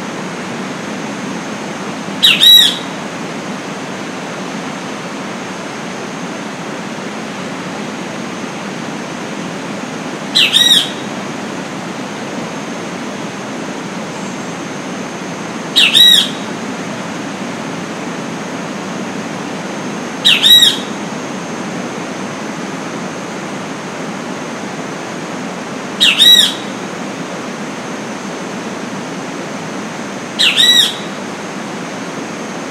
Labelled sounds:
Great Kiskadee (Pitangus sulphuratus)
- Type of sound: call